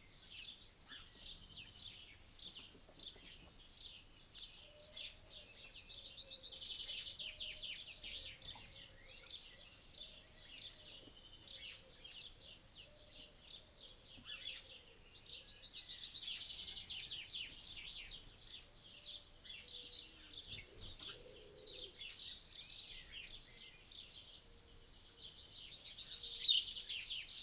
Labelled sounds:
House Sparrow (Passer domesticus)
- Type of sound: call